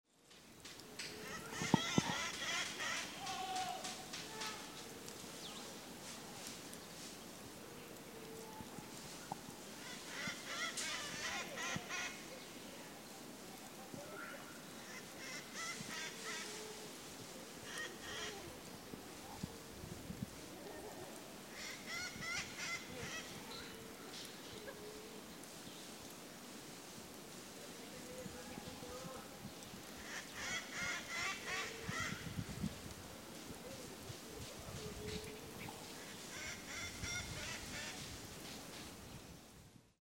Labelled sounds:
Red-masked Parakeet (Psittacara erythrogenys)
- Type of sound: call, song
- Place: Reserva Natural La Ceiba (Zapotillo - Loja) Cabeza de Toro, Ecuador
- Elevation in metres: 460
- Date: 2014-02-16 10:30